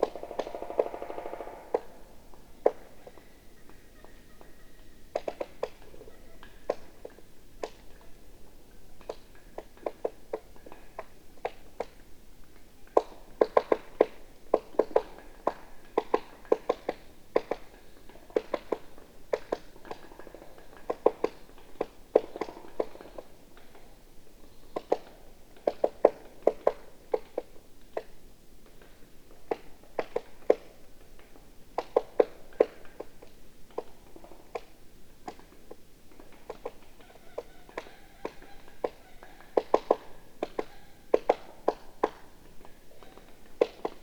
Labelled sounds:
Great Spotted Woodpecker (Dendrocopos major)